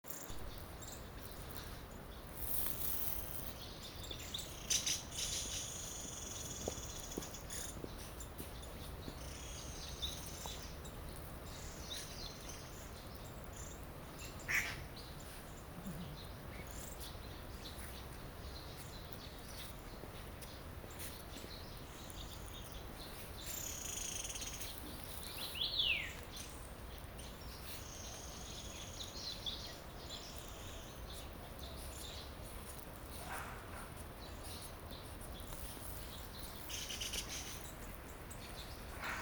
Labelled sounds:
White-eared Sibia (Heterophasia auricularis)
- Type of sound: call
- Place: Taiwan (near Taipei), New Taipei City, Taiwan
- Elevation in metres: 400
- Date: 2021-01-09 12:23
- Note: Altitudinal migration, about 30